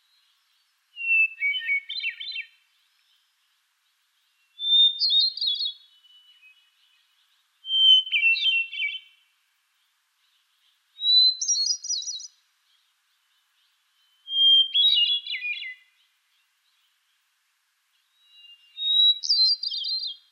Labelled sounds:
Hermit Thrush (Catharus guttatus)